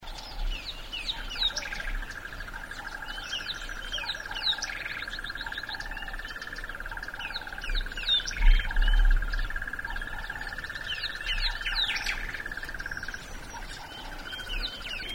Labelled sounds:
Crested Barbet (Trachyphonus vaillantii)
- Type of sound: call
- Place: Mashatu Game Reserve, Botswana
- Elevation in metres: 520
- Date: 2009-02-18 07:15